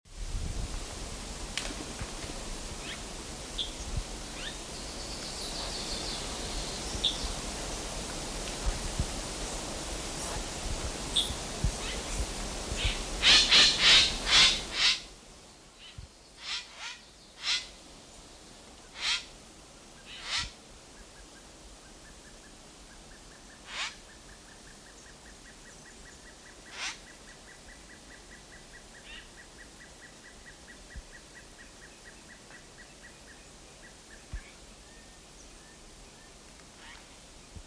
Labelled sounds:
Black-collared Jay (Cyanolyca armillata)